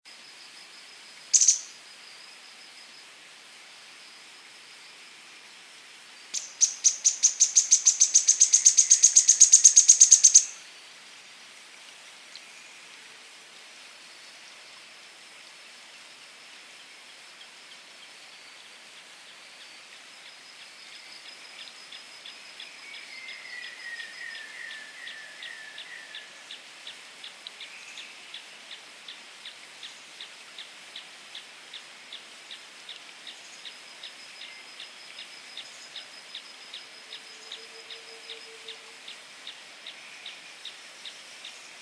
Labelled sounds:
Sharp-tailed Streamcreeper (Lochmias nematura)
- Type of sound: call, song
- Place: Monte Verde, Camanducaia, Minas Gerais, Brazil
- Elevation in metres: 1550
- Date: 2018-12-01 18:30
- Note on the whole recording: DCB 753-1